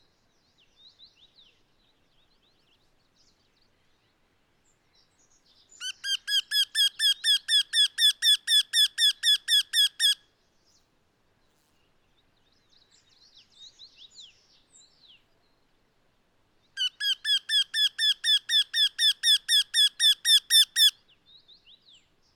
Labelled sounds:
Eurasian Wryneck (Jynx torquilla)
- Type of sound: song